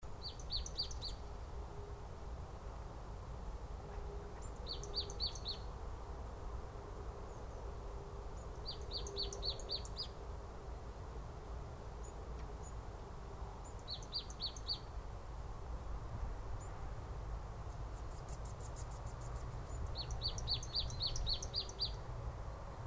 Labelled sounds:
Marsh Tit (Poecile palustris)
- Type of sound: song
- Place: Mecklenburg-Vorpommern (near Greifswald), Mecklenburg-Vorpommern, Germany
- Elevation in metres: 0
- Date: 2017-02-16 13:00